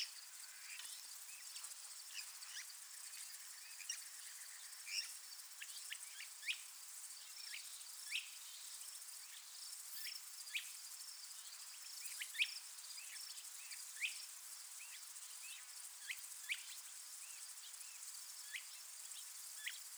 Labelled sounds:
Brown-crested Flycatcher (Myiarchus tyrannulus)
- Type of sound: call